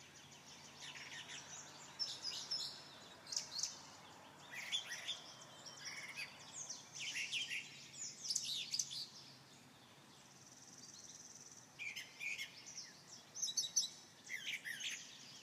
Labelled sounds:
Brown Thrasher (Toxostoma rufum)
- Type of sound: song